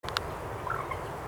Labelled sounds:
Common Moorhen (Gallinula chloropus)
- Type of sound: alarm call
- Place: Casoli, Provincia di Chieti, Abruzzo, Italy
- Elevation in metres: 90
- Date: 2017-04-22 17:00
- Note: in a great cane thicket, near the Sangro River